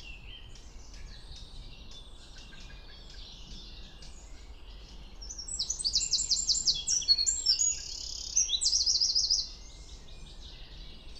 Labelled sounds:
Eurasian Wren (Troglodytes troglodytes)
- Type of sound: song